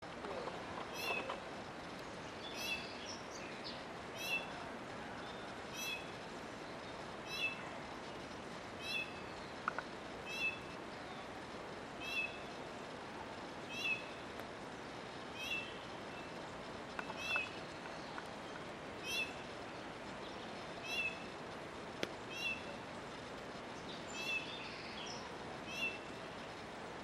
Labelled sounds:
Brown-backed Solitaire (Myadestes occidentalis)
- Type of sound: call
- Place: Parque El Boqueron, El Salvador
- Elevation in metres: 1800
- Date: 2014-06-08 09:00